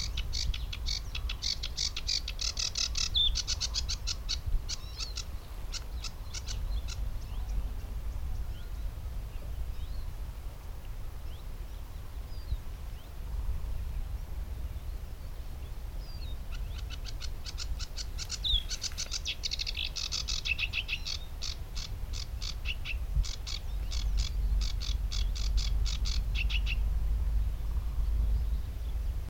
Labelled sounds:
Sedge Warbler (Acrocephalus schoenobaenus)